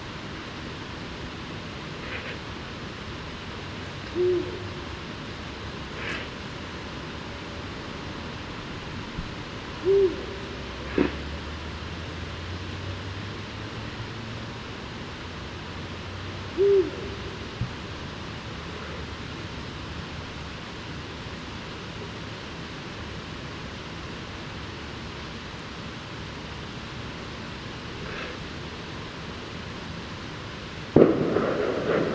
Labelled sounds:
Eurasian Eagle-Owl (Bubo bubo)